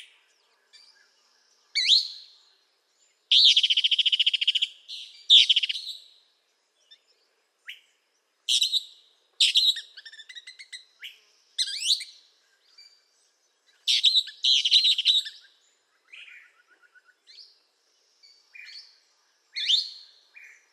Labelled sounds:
Thick-billed Kingbird (Tyrannus crassirostris)
- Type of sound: call